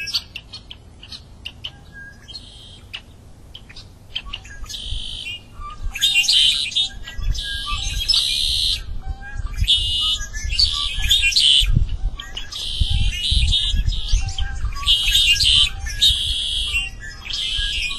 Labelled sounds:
Red-winged Blackbird (Agelaius phoeniceus)